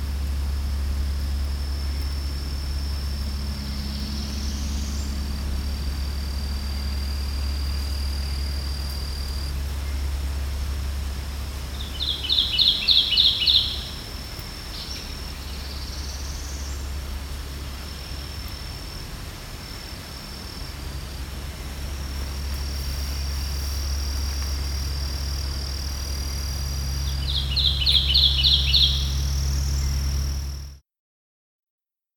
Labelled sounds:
Kentucky Warbler (Geothlypis formosa)
- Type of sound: song